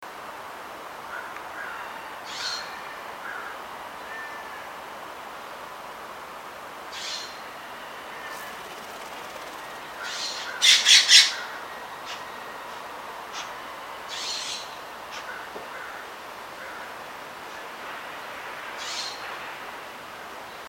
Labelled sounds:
California Scrub Jay (Aphelocoma californica)
- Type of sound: call
- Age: adult
- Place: 2310 North Wygant Street, North Portland, Multnomah County, Oregon, United States
- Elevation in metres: 60
- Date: 2019-07-21 09:44